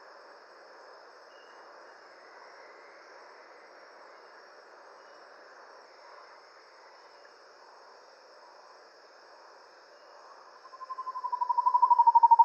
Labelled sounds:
Foothill Screech Owl (Megascops roraimae)
- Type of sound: song